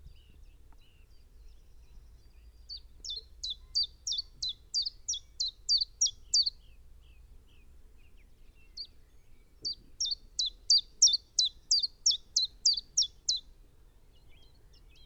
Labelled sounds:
Common Chiffchaff (Phylloscopus collybita)
- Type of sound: song
- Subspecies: collybita
- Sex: male
- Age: adult
- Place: Ryedale District (near West Lutton), North Yorkshire, England, United Kingdom
- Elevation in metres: 80
- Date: 2023-04-08 07:58
- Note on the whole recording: Chiffchaff song ... not edited ... background noise ... two birds in song